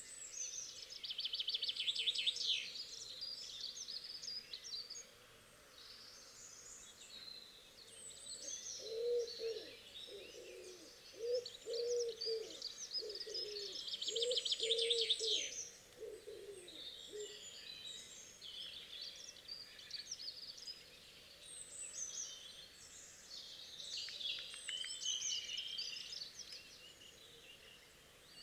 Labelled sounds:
Common Wood Pigeon (Columba palumbus)